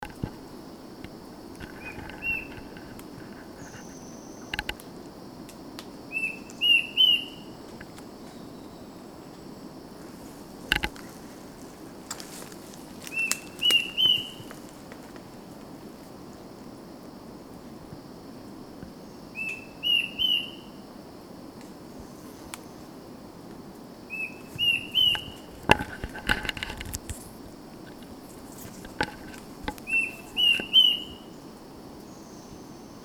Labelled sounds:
Cundinamarca Antpitta (Grallaria kaestneri)
- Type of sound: song
- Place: El Calvario, Meta, Colombia
- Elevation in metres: 1985
- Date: 2017-10-01 11:22
- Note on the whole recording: Recording without modifications, habitat: Pristine forest, bird allways on the ground. Sex unknown